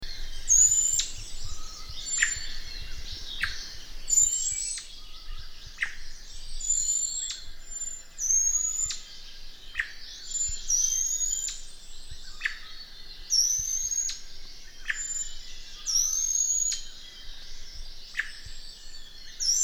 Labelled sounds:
Lady Amherst's Pheasant (Chrysolophus amherstiae)
- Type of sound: call
- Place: nr Wanmu Dujuanyan, east of Lijiang, Yunnan, China
- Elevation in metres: 2800
- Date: 2012-06-10 06:30
- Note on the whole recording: Though not seen calling, I am pretty sure that this is a call of this species. A male was seen in the vicinity